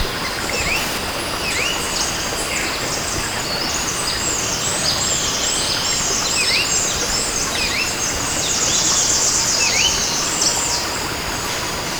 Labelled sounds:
Yellow-cheeked Becard (Pachyramphus xanthogenys)
- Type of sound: song
- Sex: male
- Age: adult
- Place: Plataforma, San Martin, Peru
- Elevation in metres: 1600
- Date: 2022-11-10 07:00